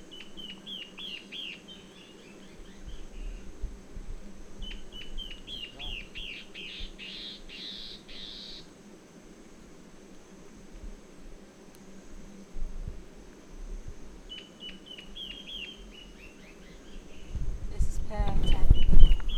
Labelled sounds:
Peruvian Warbling Antbird (Hypocnemis peruviana)
- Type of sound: song